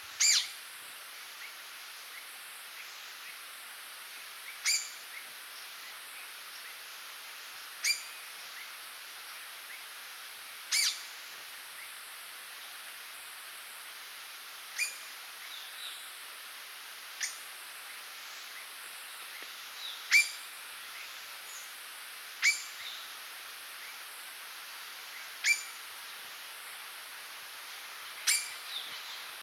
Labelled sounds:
Black-throated Grosbeak (Saltator fuliginosus)
- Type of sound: call